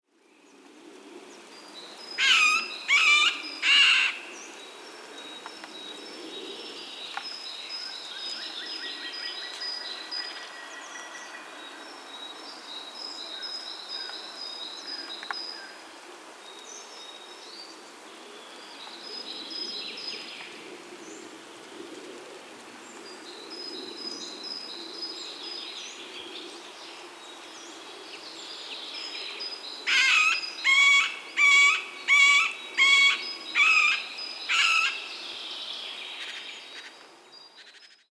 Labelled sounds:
Middle Spotted Woodpecker (Dendrocoptes medius)
- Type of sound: song
- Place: Naturpark Stromberg-Heuchelberg, Baden-Württemberg, Germany
- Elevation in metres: 360
- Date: 2015-03-15
- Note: Deciduous forest, late morning